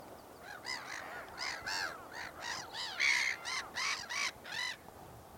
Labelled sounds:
Black-headed Gull (Chroicocephalus ridibundus)
- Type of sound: call
- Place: Cayeux-sur-Mer, Somme, Hauts-de-France, France
- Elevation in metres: 0
- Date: 2020-05-21 19:30